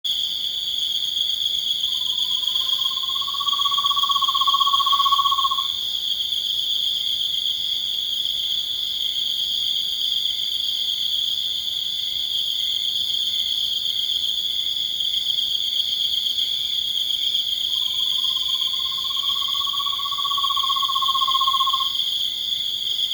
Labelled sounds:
Buff-fronted Owl (Aegolius harrisii)
- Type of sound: song
- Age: adult
- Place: Comandante Andresito Misiones, Argentina
- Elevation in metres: 90
- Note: Ambiente modificado, pastizales con árboles aislados y cerca del agua